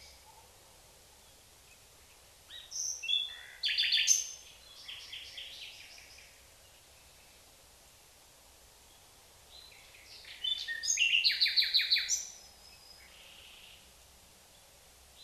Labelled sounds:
Common Nightingale (Luscinia megarhynchos)
- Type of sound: song